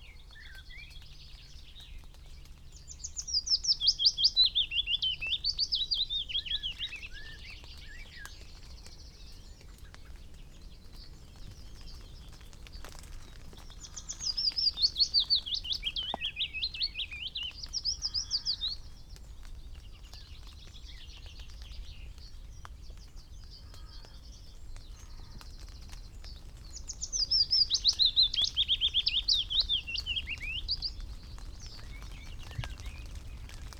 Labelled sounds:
Willow Warbler (Phylloscopus trochilus)
- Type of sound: song